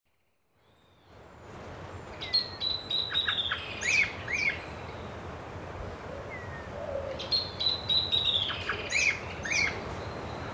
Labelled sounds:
Line-cheeked Spinetail (Cranioleuca antisiensis)
- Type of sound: song
- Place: Bosque Cachil, Peru
- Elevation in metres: 2500
- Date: 2010-07-07 06:14
- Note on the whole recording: natural song in Podocarpus forest